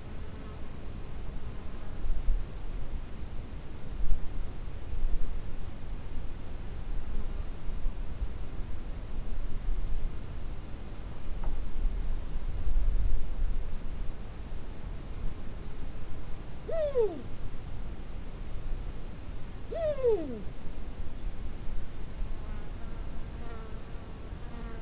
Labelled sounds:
Chatham Pigeon (Hemiphaga chathamensis)
- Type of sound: song